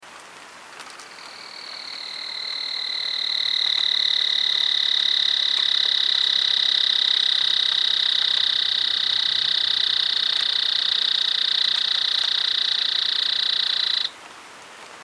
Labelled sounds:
Loja Tapaculo (Scytalopus androstictus)
- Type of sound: song
- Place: Cerro Toledo, Podocarpus NP, Loja, Ecuador
- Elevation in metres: 3100
- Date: 2018-03-29